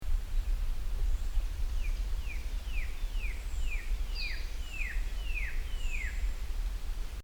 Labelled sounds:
Rufous Whistler (Pachycephala rufiventris)
- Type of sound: song
- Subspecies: rufiventris
- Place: Mogo Creek, Yengo National Park, New South Wales, Australia
- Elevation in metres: 240